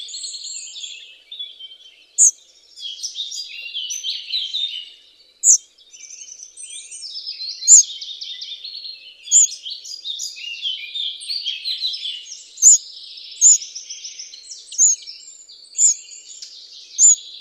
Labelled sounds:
Spotted Flycatcher (Muscicapa striata)
- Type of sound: call